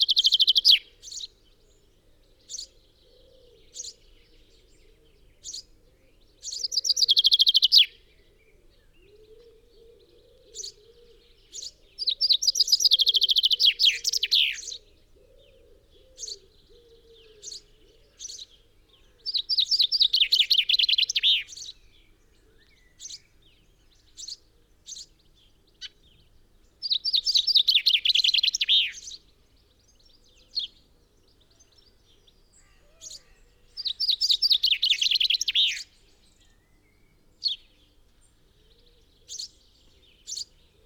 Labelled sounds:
Common Chaffinch (Fringilla coelebs)
- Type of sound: song
- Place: Ryedale District (near Helperthorpe), North Yorkshire, England, United Kingdom
- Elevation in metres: 80
- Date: 2014-06-09 05:20